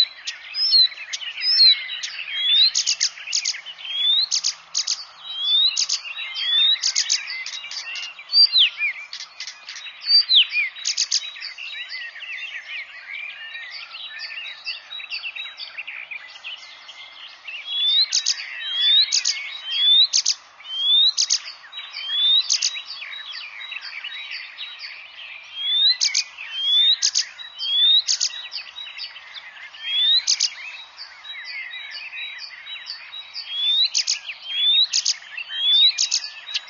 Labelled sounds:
Blyth's Reed Warbler (Acrocephalus dumetorum)